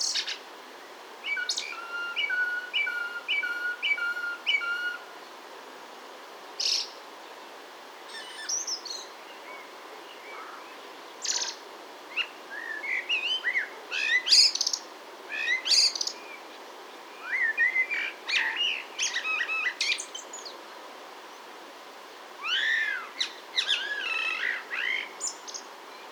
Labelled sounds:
Common Blackbird (Turdus merula)
- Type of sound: song